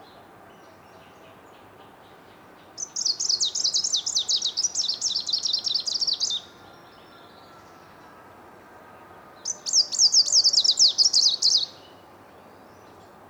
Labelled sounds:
Greenish Warbler (Phylloscopus trochiloides)
- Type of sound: song